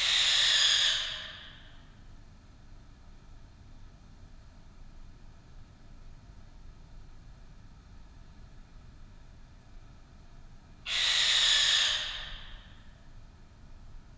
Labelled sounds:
Western Barn Owl (Tyto alba)
- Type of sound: call